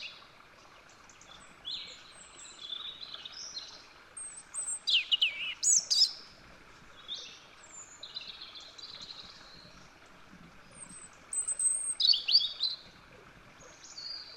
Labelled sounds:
European Robin (Erithacus rubecula)
- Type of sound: song